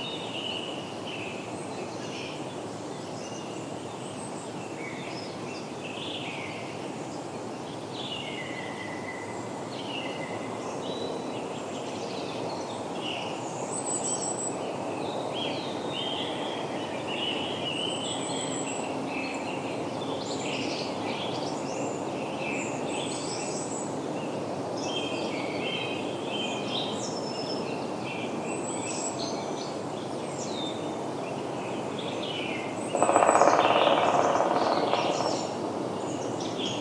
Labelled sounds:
Black Woodpecker (Dryocopus martius)
- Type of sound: drumming